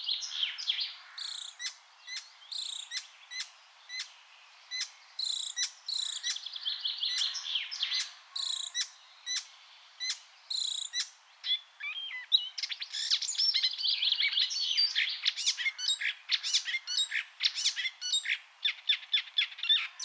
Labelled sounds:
Icterine Warbler (Hippolais icterina)
- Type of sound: song